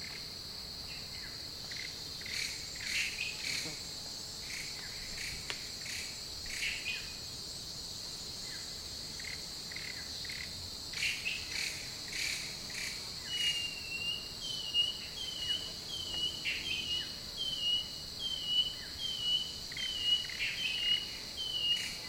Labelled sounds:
Cinereous Mourner (Laniocera hypopyrra)